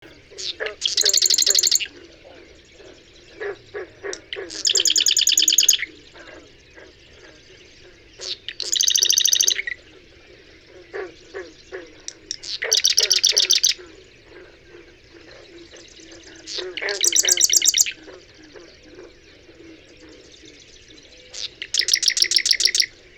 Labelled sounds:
Marsh Wren (Cistothorus palustris)
- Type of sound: song
- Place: Vernon Marsh, Waukesha County, Wisconsin, United States
- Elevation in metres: 237
- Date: 2009-06-14 07:30